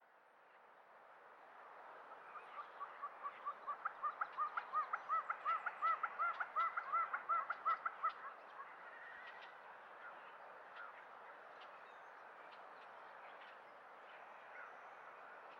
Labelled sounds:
Western Red-billed Hornbill (Tockus kempi)
- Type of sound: song
- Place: Langue de Barbarie NP, Saint-Louis, Senegal
- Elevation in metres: 0
- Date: 2015-04-06 08:15
- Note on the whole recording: Goats in background